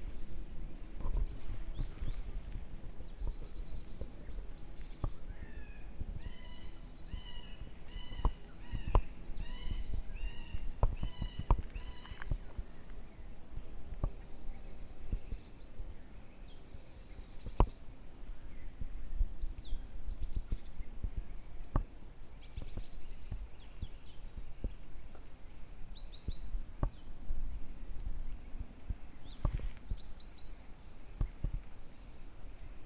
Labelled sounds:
Middle Spotted Woodpecker (Dendrocoptes medius)
- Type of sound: call